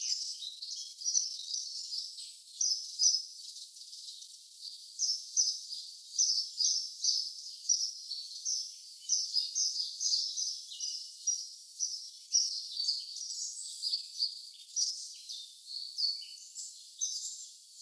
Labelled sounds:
House Sparrow (Passer domesticus)
- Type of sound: call